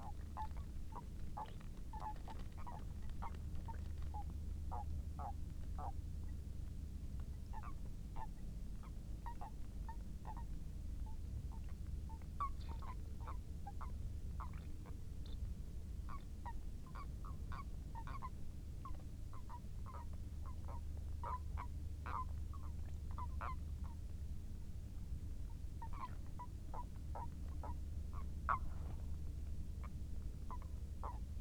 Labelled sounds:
Common Toad (Bufo bufo)
- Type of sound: advertisement call